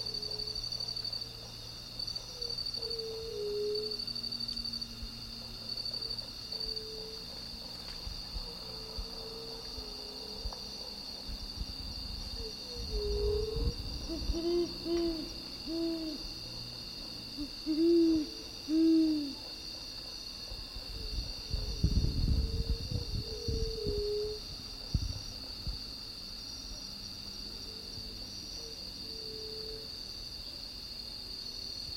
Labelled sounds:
Great Horned Owl (Bubo virginianus)
- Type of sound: duet